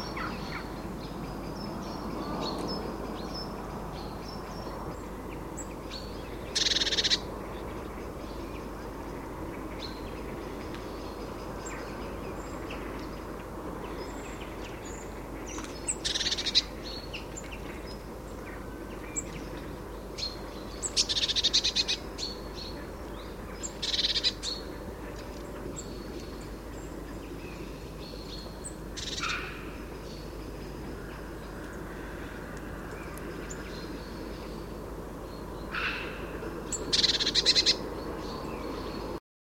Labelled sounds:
Great Tit (Parus major)
- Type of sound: call